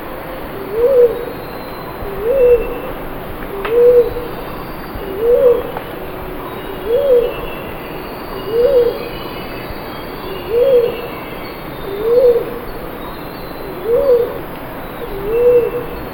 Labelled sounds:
Barred Cuckoo-Dove (Macropygia unchall)
- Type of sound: song